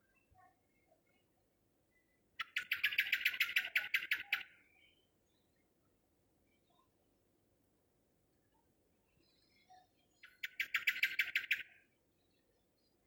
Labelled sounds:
Common Blackbird (Turdus merula)
- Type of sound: song